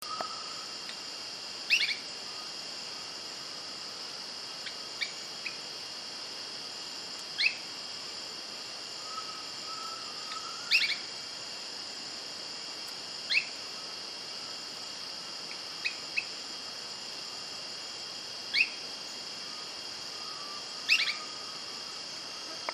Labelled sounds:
Stripe-necked Tody-Tyrant (Hemitriccus striaticollis)
- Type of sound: call, song
- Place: Porto Estrela, Mato Grosso, Brazil
- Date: 2016-10-10 16:00